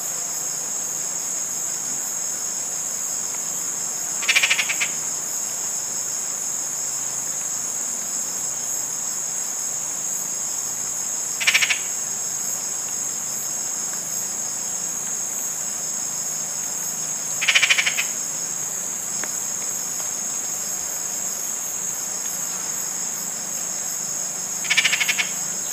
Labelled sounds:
Halmahera Cuckooshrike (Edolisoma parvulum)
- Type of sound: call